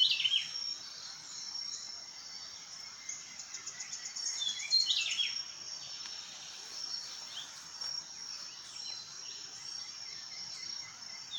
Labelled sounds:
Rufous-breasted Wren (Pheugopedius rutilus)
- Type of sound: song